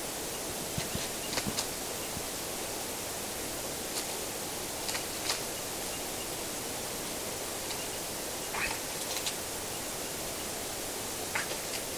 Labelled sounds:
Siberian Jay (Perisoreus infaustus)
- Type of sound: call